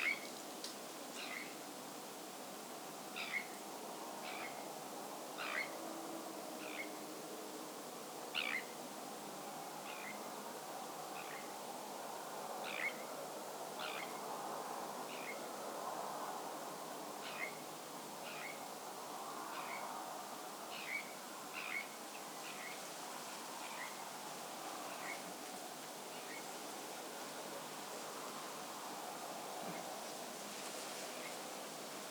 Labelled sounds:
Sandwich Tern (Thalasseus sandvicensis)